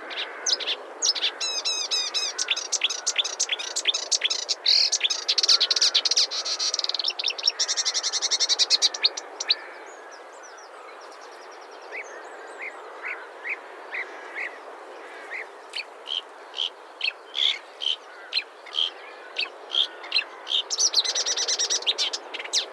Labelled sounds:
Marsh Warbler (Acrocephalus palustris)
- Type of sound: song